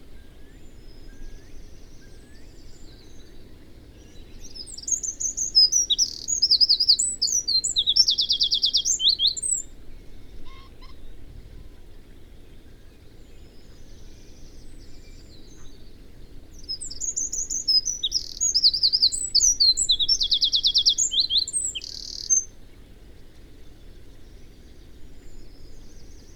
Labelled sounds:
Eurasian Wren (Troglodytes troglodytes)
- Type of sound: song